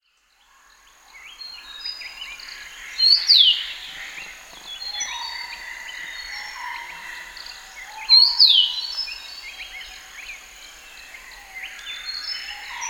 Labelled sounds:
Buff-breasted Babbler (Pellorneum tickelli)
- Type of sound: call, song
- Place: Song Thai (Maharaj), Thung Yai Naresuan Wildlife Sanctuary, Thailand
- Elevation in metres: 480
- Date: 2015-04-14 06:30